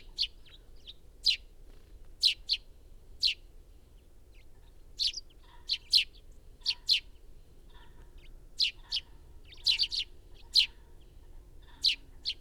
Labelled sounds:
Eurasian Tree Sparrow (Passer montanus)
- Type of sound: call